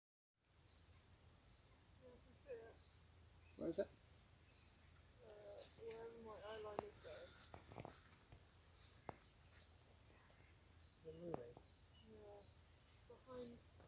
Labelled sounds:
Common Chiffchaff (Phylloscopus collybita)
- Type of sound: call
- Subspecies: tristis
- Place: Mendip District, Somerset, England, United Kingdom
- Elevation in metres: 0
- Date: 2023-11-11 14:00